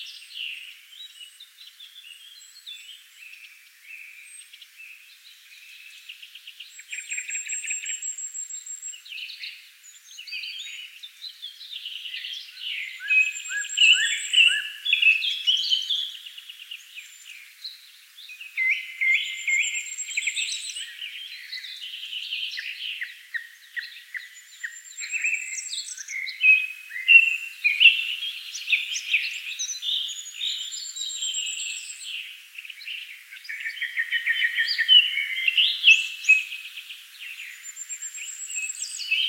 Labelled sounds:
Song Thrush (Turdus philomelos)
- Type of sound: call